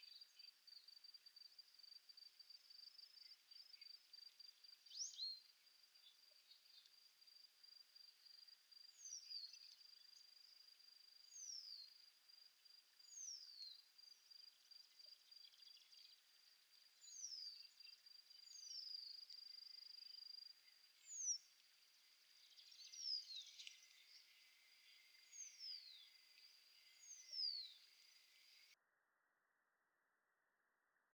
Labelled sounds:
Chinese Penduline Tit (Remiz consobrinus)
- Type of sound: song